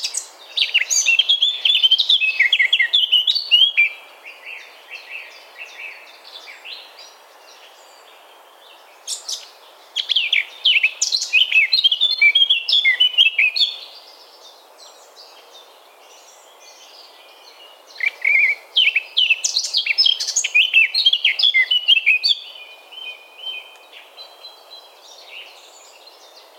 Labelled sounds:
Eurasian Blackcap (Sylvia atricapilla)
- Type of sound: song